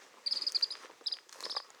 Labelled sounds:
Temminck's Stint (Calidris temminckii)
- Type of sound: flight call
- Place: Durgun, Khovd, Mongolia
- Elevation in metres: 1200
- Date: 2022-09-03 09:00